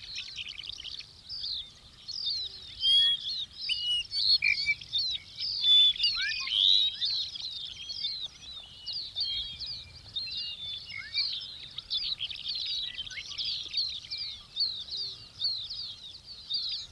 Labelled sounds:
Dupont's Lark (Chersophilus duponti)
- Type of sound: song